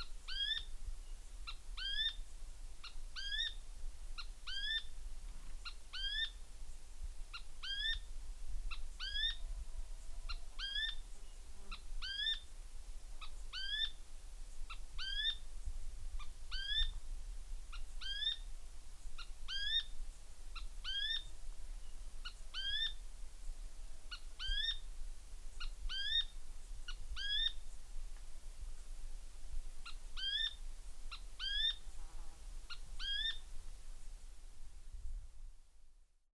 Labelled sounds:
Rufous Spinetail (Synallaxis unirufa)
- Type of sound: song